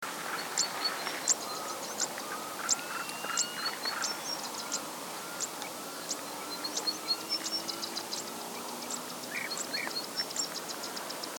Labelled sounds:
Zitting Cisticola (Cisticola juncidis)
- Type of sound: song
- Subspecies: terrestris
- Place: Benfontijn Gamereserve, Lejweleputswa, Free State, South Africa
- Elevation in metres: 1200
- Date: 2013-01-07